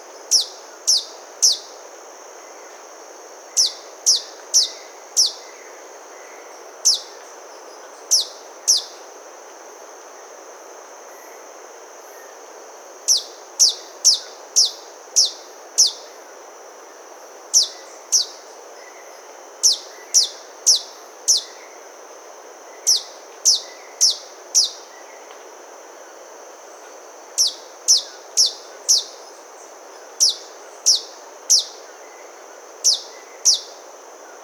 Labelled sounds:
Brown Violetear (Colibri delphinae)
- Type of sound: song